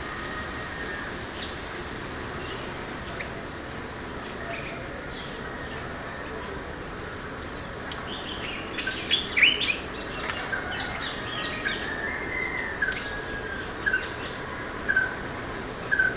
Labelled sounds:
Yellow-fronted Tinkerbird (Pogoniulus chrysoconus)
- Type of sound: song